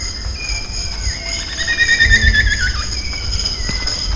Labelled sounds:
Amazonian Barred Woodcreeper (Dendrocolaptes certhia)
- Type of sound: song
- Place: Cocha Cashu Biological Station, Manu National Park, Peru
- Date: 2001-09-07
- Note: single song. Habitat: Evergreen lowland forest, Flood plain forest. Ref: CC6A605